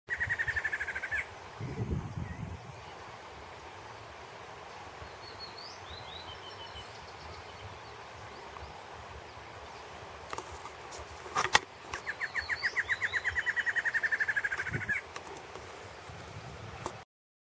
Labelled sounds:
Barred Antshrike (Thamnophilus doliatus)
- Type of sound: song
- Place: Finca La Florida, Somotillo, Chinandega, Nicaragua
- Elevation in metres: 50
- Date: 2011-06-09 14:18